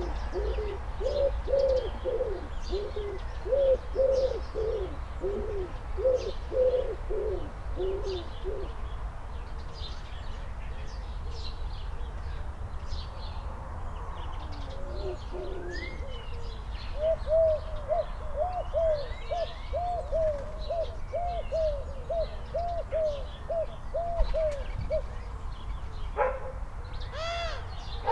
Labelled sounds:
Common Wood Pigeon (Columba palumbus)
- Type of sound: call